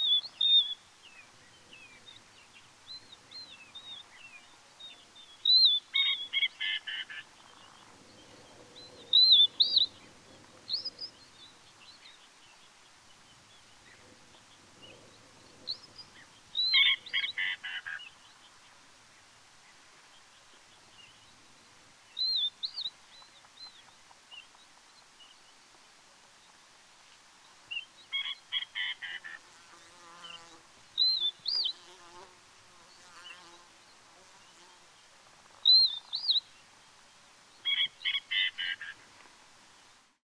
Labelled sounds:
White-throated Francolin (Campocolinus albogularis)